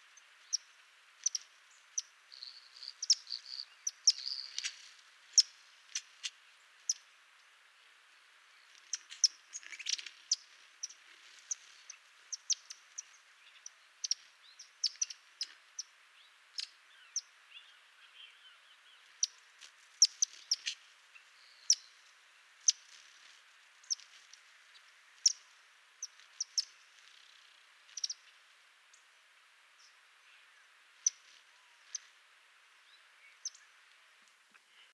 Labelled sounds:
Rivoli's Hummingbird (Eugenes fulgens)
- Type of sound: call